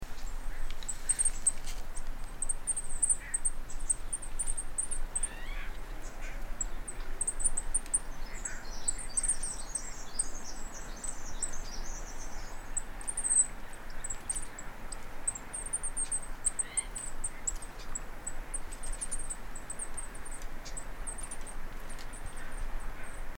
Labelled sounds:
Golden-crowned Kinglet (Regulus satrapa)
- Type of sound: call
- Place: Swan Lake, Victoria, Vancouver Island, BC, Canada
- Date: 2012-11-11 07:46
- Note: 3 birds foraging in willows Recorded on a Marantz PMD661 recorder using a Sennheiser ME66 microphone